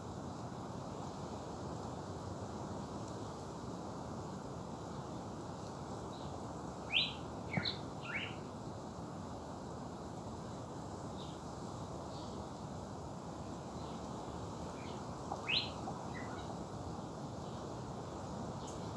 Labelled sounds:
White-breasted Whistler (Pachycephala lanioides)
- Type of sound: call